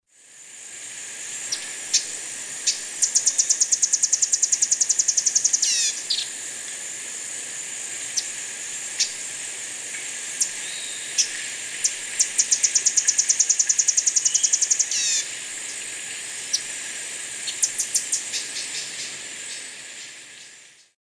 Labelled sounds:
Golden-hooded Tanager (Stilpnia larvata)
- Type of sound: call, flight call, song
- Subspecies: fanny
- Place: Pichincha: W of Pedro Vicente Maldonado, Ecuador
- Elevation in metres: 500